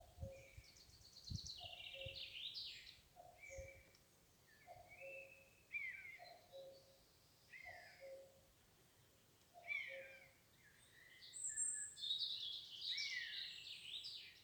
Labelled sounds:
Common Buzzard (Buteo buteo)
- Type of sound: alarm call
- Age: adult
- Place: Vallentuna Municipality, Stockholms län, Sweden
- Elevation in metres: 0
- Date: 2021-05-21 10:00
- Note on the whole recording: Recording has been shortened